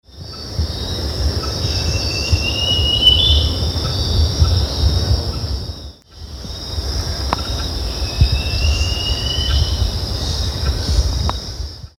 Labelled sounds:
Olivaceous Flatbill (Rhynchocyclus olivaceus)
- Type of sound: song
- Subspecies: aequinoctialis
- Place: Morona-Santiago: e-slope Cord. de Cutucú: Uuntsuants, Ecuador
- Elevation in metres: 1025
- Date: 2002-01-25 06:10